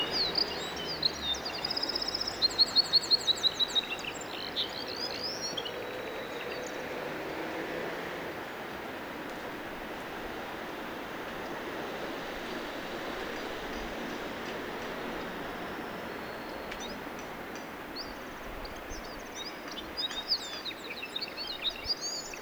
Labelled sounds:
Atlantic Canary (Serinus canaria)
- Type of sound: song
- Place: CAM Areeiro atrás Aripan (near Funchal), Madeira, Portugal
- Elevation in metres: 100
- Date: 2022-02-10 9:18
- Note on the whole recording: Bird singing from a powerline in a suburb. No edits